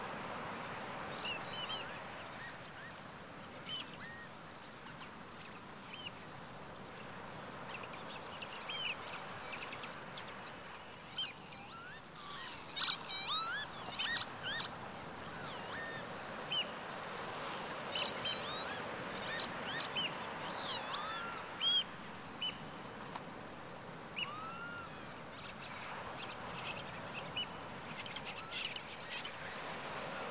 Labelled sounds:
Northern Lapwing (Vanellus vanellus)
- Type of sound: nocturnal flight call